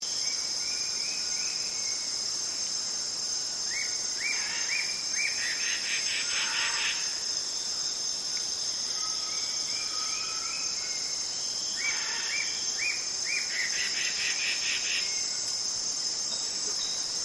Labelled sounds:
Pearly Antshrike (Megastictus margaritatus)
- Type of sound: song
- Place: Shiripuno Lodge & Shiripuno Research Center, Ecuador
- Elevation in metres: 230
- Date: 2013-09-06 07:30